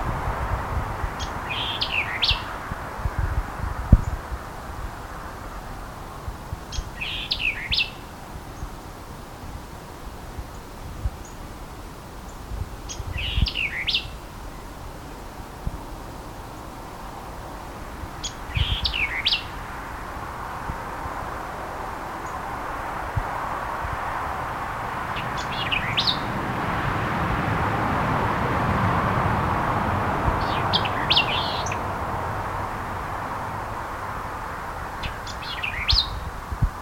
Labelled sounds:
White-eyed Vireo (Vireo griseus)
- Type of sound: song